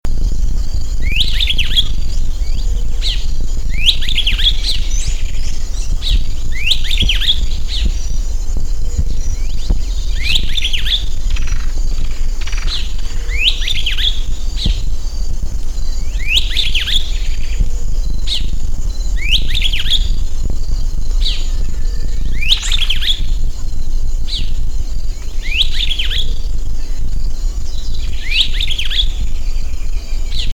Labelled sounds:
Streaked Flycatcher (Myiodynastes maculatus)
- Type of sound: song
- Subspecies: chapmani
- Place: Ayampe, Manabi, Ecuador
- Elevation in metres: 50
- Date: 2005-06-05 6:15